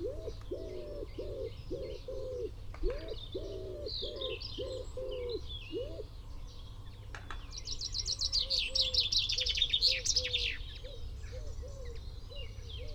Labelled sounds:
Common Chaffinch (Fringilla coelebs)
- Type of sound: song